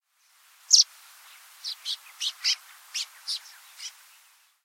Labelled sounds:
Scaly-feathered Weaver (Sporopipes squamifrons)
- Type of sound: flight call
- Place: Mountain Zebra Park, Cradock, Eastern Cape, South Africa
- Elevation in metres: 1100
- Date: 2017-09-12 09:39
- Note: Small group chirping and and then flying off